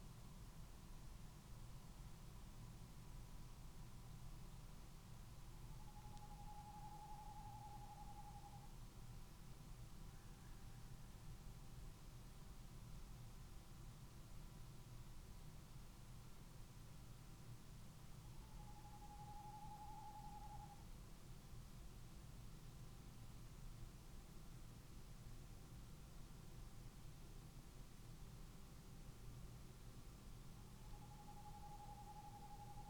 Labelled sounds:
Tawny Owl (Strix aluco)